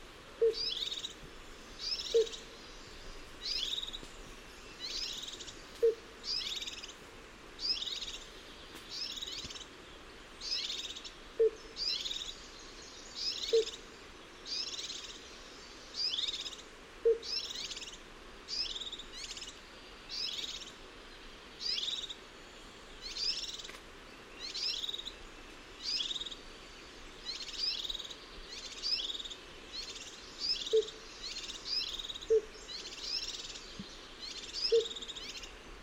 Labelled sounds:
Short-legged Ground Roller (Brachypteracias leptosomus)
- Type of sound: song
- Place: Mantadia trail, Mantadia NP, Toamasina Prov., Madagascar
- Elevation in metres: 950
- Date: 2017-11-05 09:30